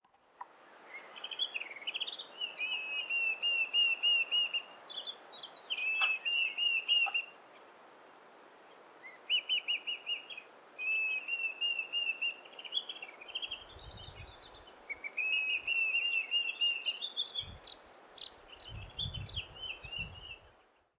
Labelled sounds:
Diederik Cuckoo (Chrysococcyx caprius)
- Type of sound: call
- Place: Karee Kloof Private Nature Reserve, Free State, South Africa
- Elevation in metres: 1400
- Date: 2018-11-04 06:01
- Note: Bird calling on Karee Kloof Private Nature Reserve, Free State, South Africa. Chestnut-vented Tit-babbler and Orange River White-eye in background. Amplification Peak -3.0dB, Noise Reduction 12dB, High Pass Filter 300hz 12dB